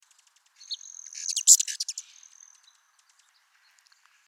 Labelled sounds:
Broad-tailed Hummingbird (Selasphorus platycercus)
- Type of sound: call
- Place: Crest Trail, Chiricahua Mountains, United States
- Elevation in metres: 2600
- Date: 2020-09-07 08:38
- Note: female-plumaged birds interacting over a Salvia patch